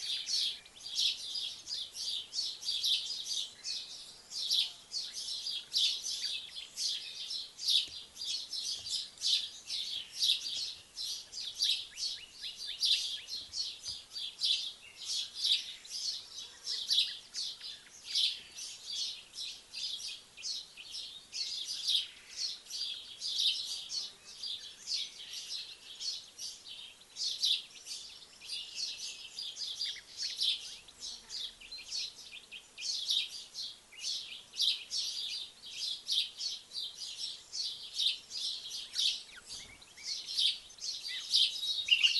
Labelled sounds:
House Sparrow (Passer domesticus)